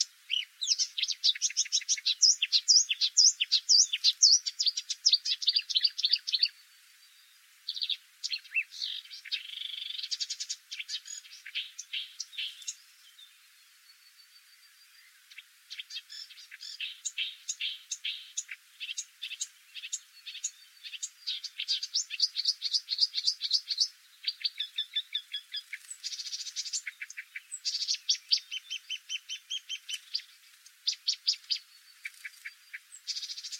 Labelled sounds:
Marsh Warbler (Acrocephalus palustris)
- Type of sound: song